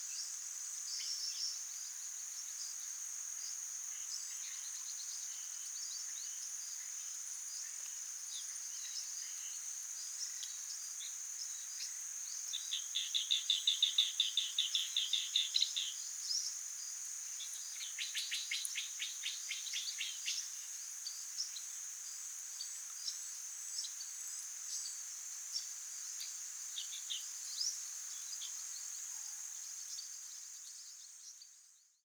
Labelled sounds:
Asian Green Bee-eater (Merops orientalis)
- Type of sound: call